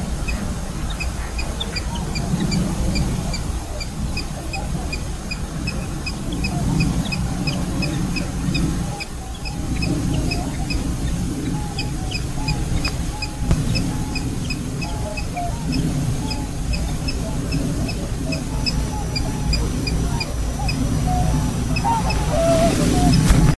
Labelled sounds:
Brown-cheeked Rail (Rallus indicus)
- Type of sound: call